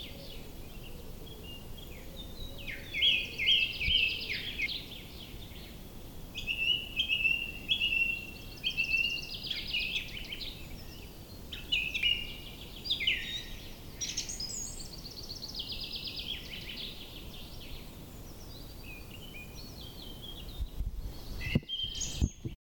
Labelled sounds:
Song Thrush (Turdus philomelos)
- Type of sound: song